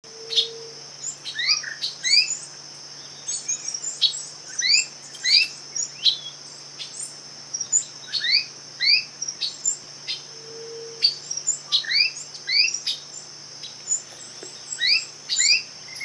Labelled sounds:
Stripe-necked Tody-Tyrant (Hemitriccus striaticollis)
- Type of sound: song
- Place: Britânia, Goiás, Brazil
- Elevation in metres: 280
- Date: 2018-05-19 8:56